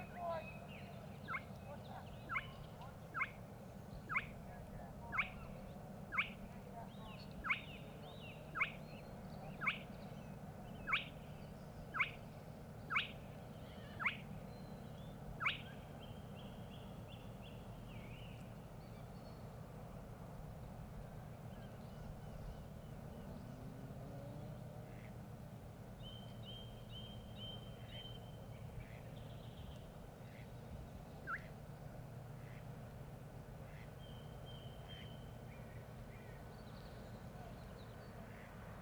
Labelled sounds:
Spotted Crake (Porzana porzana)
- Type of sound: song